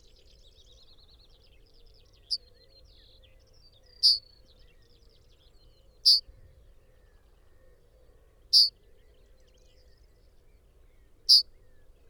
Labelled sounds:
Yellowhammer (Emberiza citrinella)